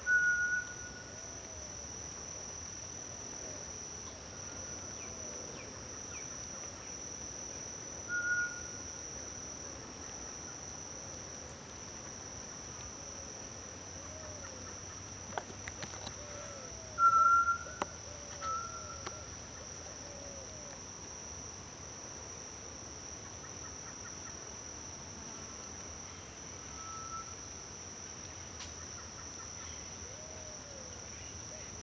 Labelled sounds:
Thicket Tinamou (Crypturellus cinnamomeus)
- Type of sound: song